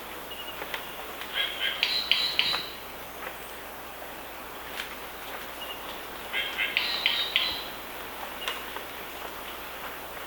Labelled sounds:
Inca Jay (Cyanocorax yncas)
- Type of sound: call, song
- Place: Colombia Parque Regional Barbas-Bremen, Filandia, Quindio. Sector Bremen-La Popa, Colombia
- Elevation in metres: 1800
- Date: 2007-12-01 06:00